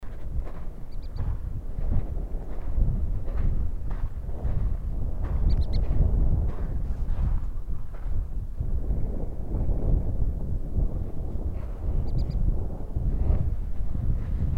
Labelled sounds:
Common Miner (Geositta cunicularia)
- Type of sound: Alarm call
- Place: Laguna Runtuyoc, Jujuy, Argentina
- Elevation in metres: 3500
- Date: 2012-02-12 17:00